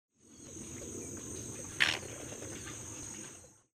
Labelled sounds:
Snail Kite (Rostrhamus sociabilis)